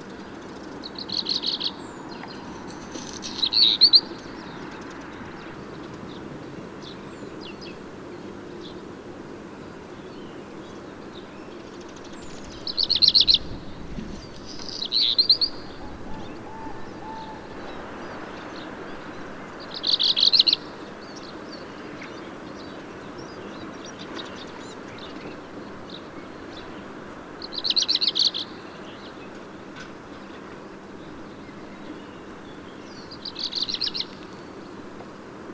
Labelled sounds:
Black Redstart (Phoenicurus ochruros)
- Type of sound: song